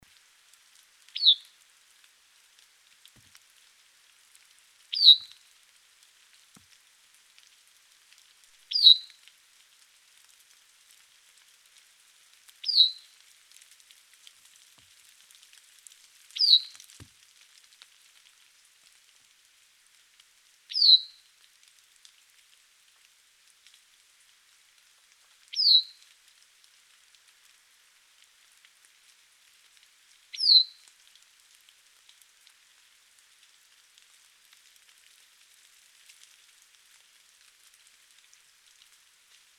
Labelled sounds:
Bicknell's Thrush (Catharus bicknelli)
- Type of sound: call, song
- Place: Blue Trail, Hunter Mountain, Hunter (near West Kill), Greene County, New York, United States
- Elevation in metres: 1000
- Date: 2000-05-20 08:55